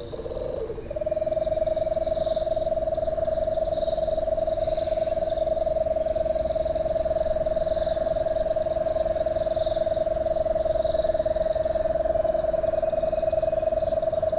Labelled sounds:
Lesser Nighthawk (Chordeiles acutipennis)
- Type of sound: song